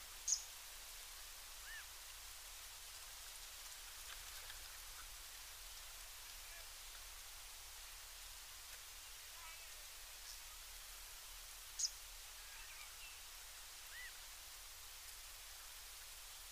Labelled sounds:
Zitting Cisticola (Cisticola juncidis)
- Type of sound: flight call